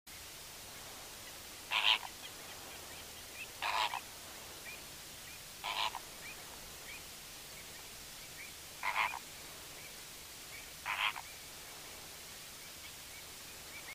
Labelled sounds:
Greater Flamingo (Phoenicopterus roseus)
- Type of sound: call
- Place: salinas de bonanza, sanlúcar de barrameda, cádiz, andalucía, Spain
- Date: 2016-08-07